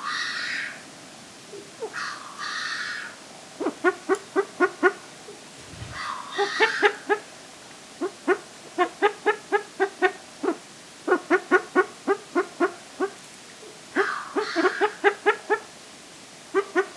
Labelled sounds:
Black Grouse (Lyrurus tetrix)
- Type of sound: song